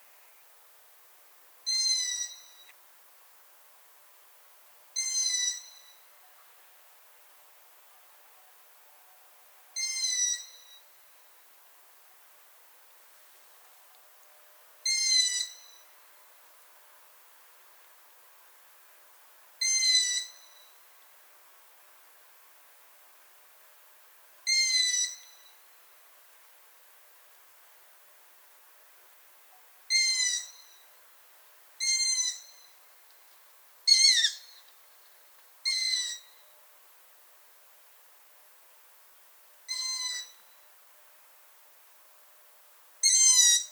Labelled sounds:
Long-eared Owl (Asio otus)
- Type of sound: begging call